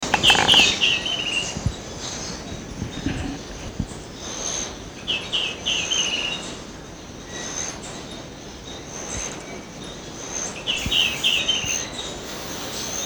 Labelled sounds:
Solomons Robin (Petroica polymorpha)
- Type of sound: song
- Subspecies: polymorpha
- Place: Hauta, Makira, Solomon Islands
- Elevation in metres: 500